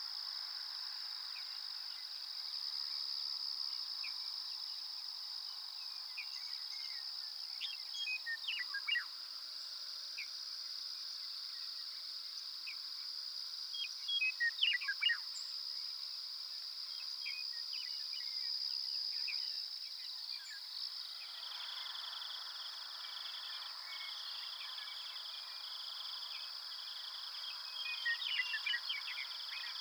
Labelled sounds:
Western Meadowlark (Sturnella neglecta)